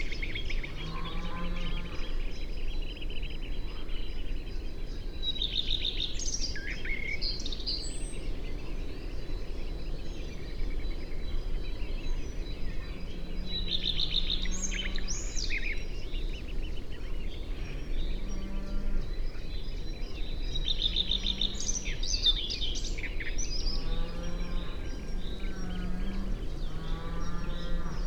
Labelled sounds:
Common Redstart (Phoenicurus phoenicurus)
- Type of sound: song